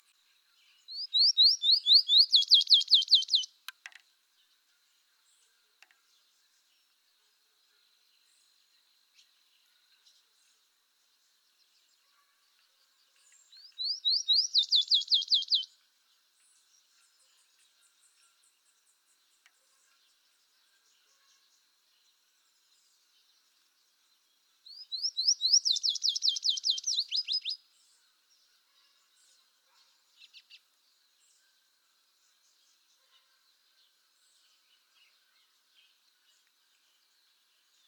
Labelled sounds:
Cinnamon-rumped Seedeater (Sporophila torqueola)
- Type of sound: song
- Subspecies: torqueola
- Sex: male
- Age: adult
- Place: Parque Estatal Sierra Morelos, Toluca de Lerdo, Toluca, Estado de México, Mexico
- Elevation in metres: 2700
- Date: 2022-07-12 08:36